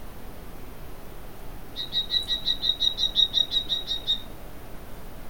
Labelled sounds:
Rwenzori Apalis (Oreolais ruwenzorii)
- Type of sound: masl approx call
- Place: Rwenzori Mountains, Western Region, Uganda
- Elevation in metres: 2400
- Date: 2023-06-26 14:30